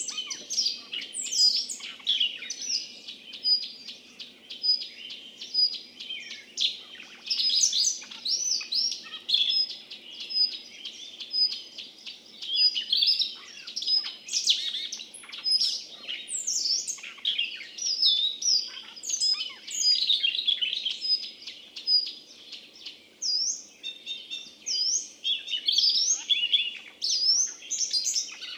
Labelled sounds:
Siberian Rubythroat (Calliope calliope)
- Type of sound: song
- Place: Mirnoye, Turukhansky District, Krasnoyarsk Krai, Russian Federation
- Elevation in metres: 20
- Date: 2017-06-06 06:00